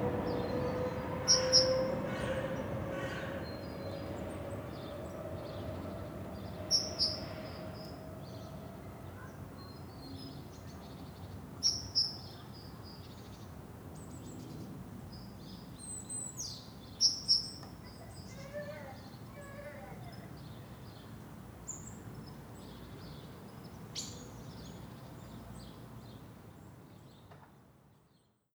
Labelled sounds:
Great Tit (Parus major)
- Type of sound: call